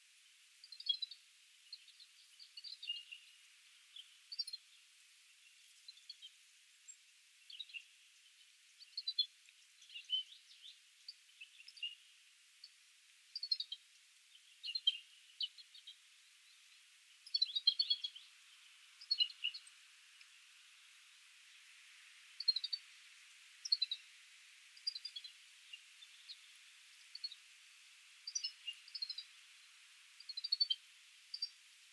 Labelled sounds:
Black-headed Greenfinch (Chloris ambigua)
- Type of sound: song